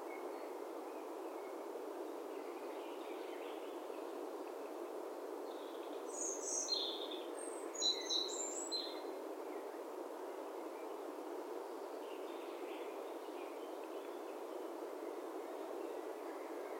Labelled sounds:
European Robin (Erithacus rubecula)
- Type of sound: song